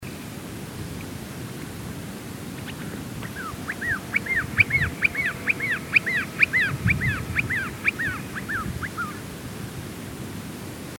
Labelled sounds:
Jameson's Snipe (Gallinago jamesoni)
- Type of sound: song
- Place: Cotopaxi: w-slope Cerro Parcato, Ecuador
- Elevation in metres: 3500
- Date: 1991-01-04